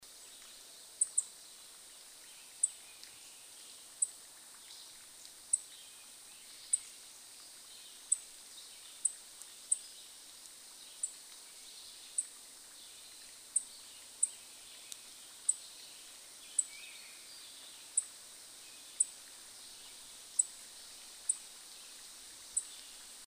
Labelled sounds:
Ovenbird (Seiurus aurocapilla)
- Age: juvenile
- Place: Albany (near Kempton), Berks County, Pennsylvania, United States
- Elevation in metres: 360
- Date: 2015-06-07 11:20